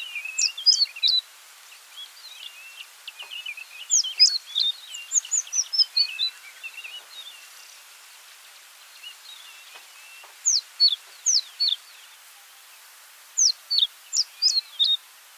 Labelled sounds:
Short-winged Cisticola (Cisticola brachypterus)
- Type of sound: song